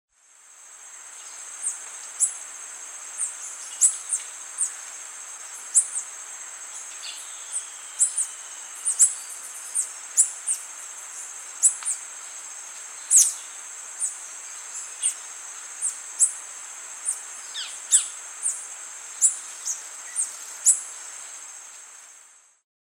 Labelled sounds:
Lemon-rumped Tanager (Ramphocelus icteronotus)
- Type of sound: call
- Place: Esmeraldas: Playa de Oro, village and vicinity, Río Santiago, Ecuador
- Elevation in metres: 60
- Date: 1996-08-25